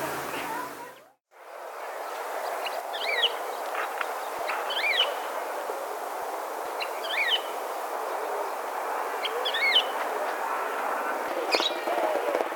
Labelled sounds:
Tenerife Blue Chaffinch (Fringilla teydea)